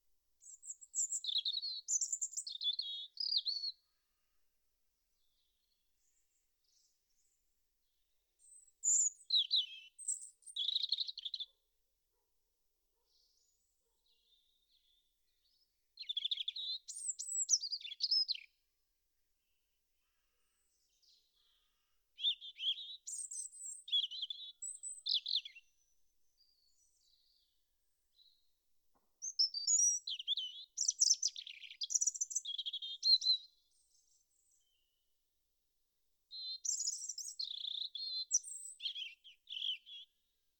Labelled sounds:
European Robin (Erithacus rubecula)
- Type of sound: song